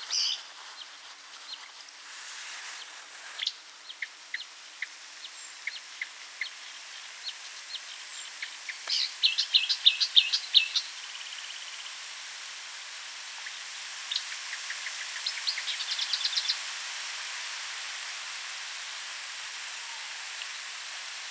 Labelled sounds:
Marsh Warbler (Acrocephalus palustris)
- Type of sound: song